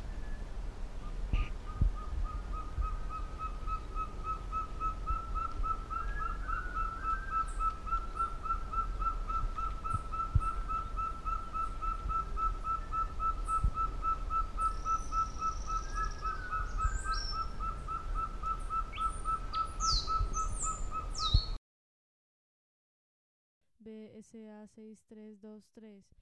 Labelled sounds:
Andean Pygmy Owl (Glaucidium jardinii)